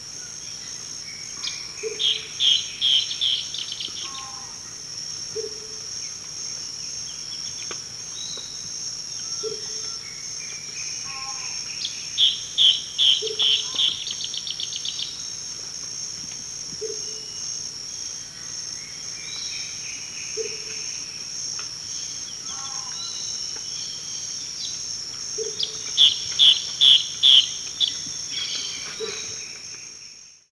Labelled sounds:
Striated Antbird (Drymophila devillei)
- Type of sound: song